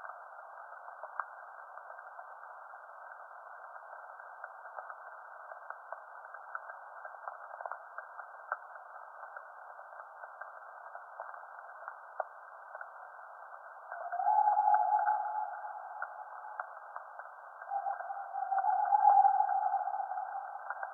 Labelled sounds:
Tawny Owl (Strix aluco)
- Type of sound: song